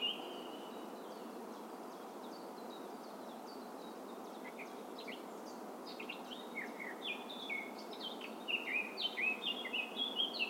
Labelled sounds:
Eurasian Blackcap (Sylvia atricapilla)
- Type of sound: song